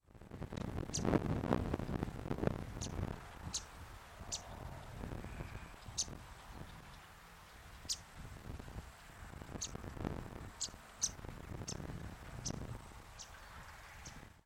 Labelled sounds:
Paddyfield Pipit (Anthus rufulus)
- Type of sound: call
- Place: Hamraniyah, Ras al Khaimah, United Arab Emirates
- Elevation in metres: 10
- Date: 2017-11-24 14:00
- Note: Very tame bird calling in response to playback, feeding on track and turf field. High pass filter applied to remove some of excessive wind noise. Bird was not vocal, even when flushed, but readily and virtually instantly responded to playback of an XC recording of Paddyfield Pipit. The identify of this bird is provisional at this stage, and it is subject to acceptance by the Emirates Bird Records Committee. Any informed comments on the identity of this bird, based on the call here, would be gladly received by the recordist